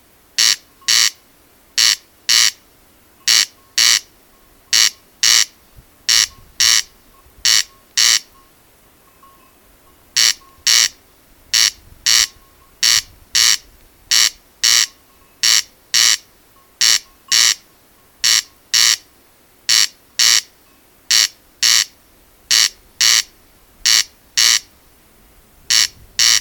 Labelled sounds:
Corn Crake (Crex crex)
- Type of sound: song